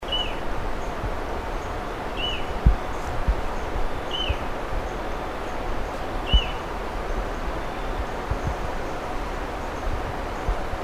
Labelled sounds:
Pale-edged Flycatcher (Myiarchus cephalotes)
- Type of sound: song
- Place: Reserva Natural Mesenia - Paramillo, Colombia
- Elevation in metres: 2100
- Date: 2012-02-18 08:52